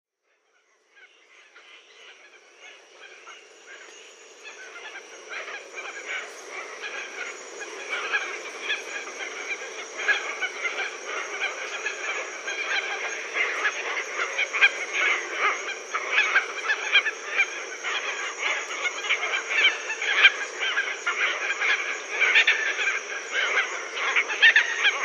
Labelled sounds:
Red-tailed Tropicbird (Phaethon rubricauda)
- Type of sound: call
- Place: Avatiu Valley, Avarua, Rarotonga, Cook Islands, New Zealand
- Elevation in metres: 300
- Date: 2012-08-01 15:12
- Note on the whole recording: Calls of a breeding colony. Birds flying about in front of colony in cliff. Recording equipment: Telinga Pro 7 Stereo Dat Mic, Sound devices 702